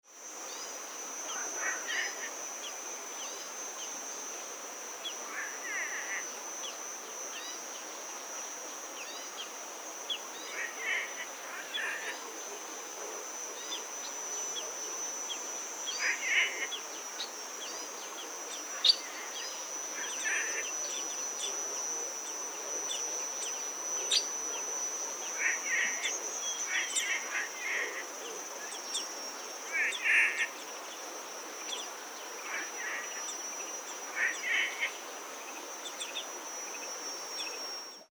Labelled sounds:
Splendid Starling (Lamprotornis splendidus)
- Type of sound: call
- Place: Buhaguzi, Hoima, Western Region, Uganda
- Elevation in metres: 1100
- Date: 2015-03-10 10:20
- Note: Two or three individuals calling from an exposed tree. Habitat: shrubland, field, secondary evergreen forest, stream